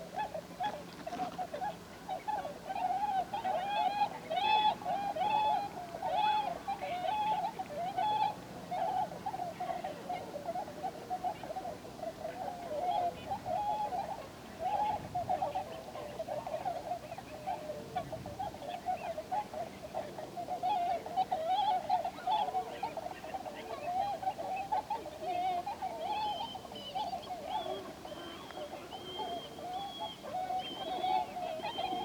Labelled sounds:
Tundra Swan (Cygnus columbianus)
- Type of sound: song